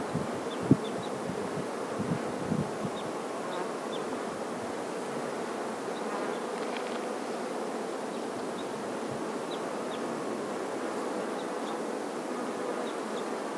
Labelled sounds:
Red Crossbill (Loxia curvirostra)
- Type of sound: flight call
- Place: Wildhorse Meadow, San Bernardino Mountains, San Bernardino County, California, United States
- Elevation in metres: 2700
- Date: 2019-08-03 16:46
- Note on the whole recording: Type 2 songs recorded at the edge of a meadow in an area with lodgepole pine, white fir, western juniper, and Jeffrey pine. Equipment: Sony PCM-M10 and a Sennheiser ME67. Edits: trimmed and normalized to -3 dB